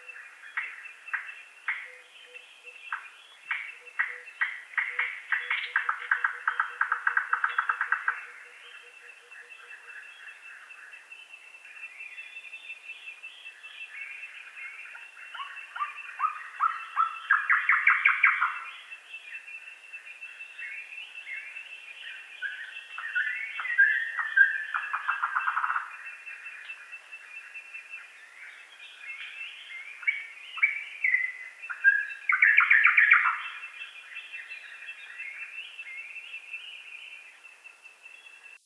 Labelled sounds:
Western Nicator (Nicator chloris)
- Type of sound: song